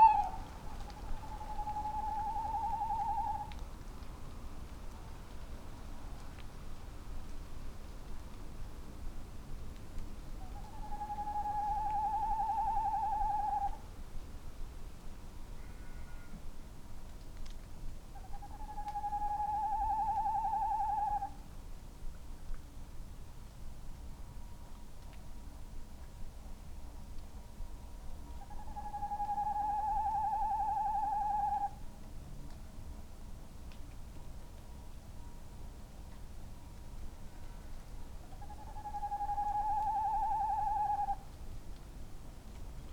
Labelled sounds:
Tawny Owl (Strix aluco)